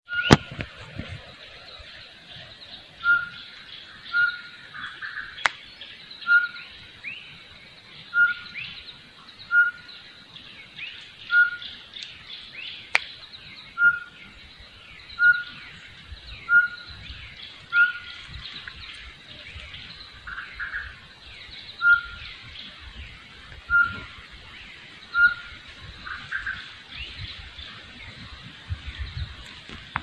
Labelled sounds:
Forest Batis (Batis mixta)
- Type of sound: song
- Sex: male
- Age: adult
- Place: Chama forest, Meru, Arusha Region, Tanzania
- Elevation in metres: 1300
- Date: 2020-10-22 10:40
- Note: Habitat:Highland forest